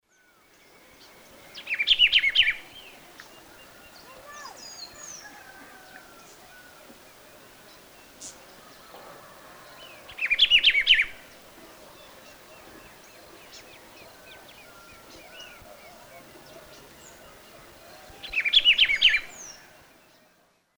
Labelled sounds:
Rufous-browed Peppershrike (Cyclarhis gujanensis)
- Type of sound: song
- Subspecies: virenticeps
- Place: Loja: Celica-Guachanamá road, Ecuador
- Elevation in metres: 2100